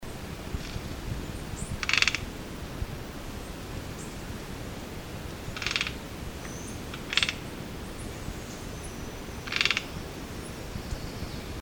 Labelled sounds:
Black-billed Mountain Toucan (Andigena nigrirostris)
- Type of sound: call
- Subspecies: spilorhynchus
- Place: Napo: pass of Cord. de los Guacamayos, Ecuador
- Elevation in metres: 2300
- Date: 1991-09-04 17:00